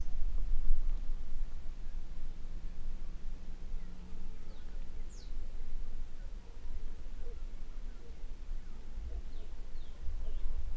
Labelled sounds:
Grey-browed Brushfinch (Arremon assimilis)
- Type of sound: song
- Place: Floresta de la sabana, Cerros de Torca, La Calera, Cundinamarca, Colombia
- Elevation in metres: 3100
- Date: 2019-02-25 09:00